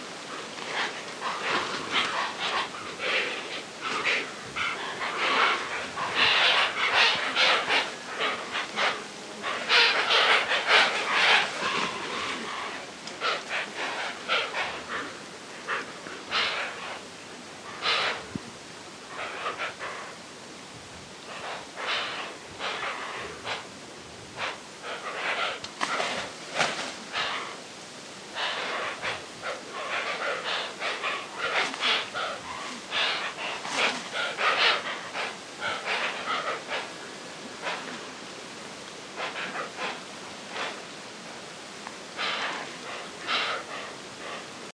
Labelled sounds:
Hoatzin (Opisthocomus hoazin)
- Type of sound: call